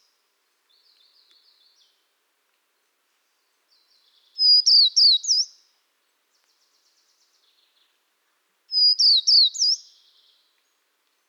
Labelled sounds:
Tristram's Bunting (Emberiza tristrami)
- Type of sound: song